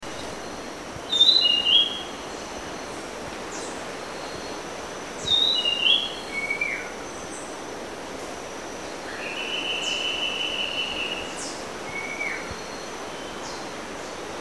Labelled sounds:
White-breasted Wood Wren (Henicorhina leucosticta)
- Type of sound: song
- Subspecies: inornata
- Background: frog (Pristimantis sp.)
- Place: Esmeraldas: Tesoro Escondido 230 m, Ecuador
- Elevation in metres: 230
- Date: 2021-11-19 10:15